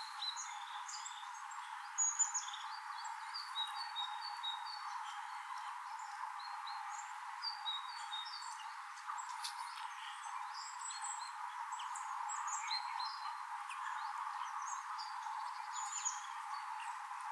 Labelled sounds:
Coal Tit (Periparus ater)